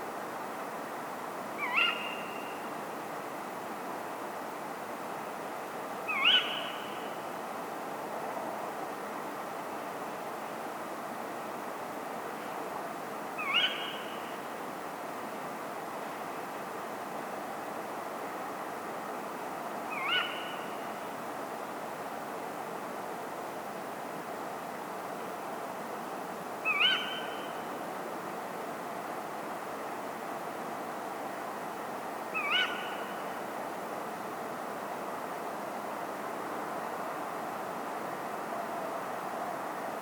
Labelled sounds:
Tawny Owl (Strix aluco)
- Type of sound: call